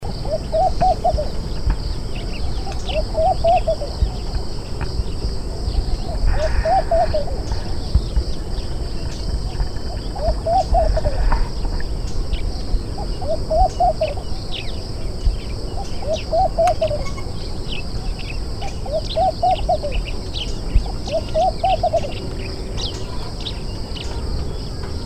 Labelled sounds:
Laughing Dove (Spilopelia senegalensis)
- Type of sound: call
- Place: Keoladeo National Park (near Shreenagar Rural), Bharatpur, Rajasthan, India
- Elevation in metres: 180
- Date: 2014-10-02 07:30
- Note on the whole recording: Laughing Doves are plentiful in Rajasthan's Keoladeo National Park. Saw the bird while recording. No significant editing done except pushing up the volume and conversion to MP3 for quick upload. Original wav file available. Recorded at highest resolution with Marantz PMD661 Mk II with K6/ME66 microphone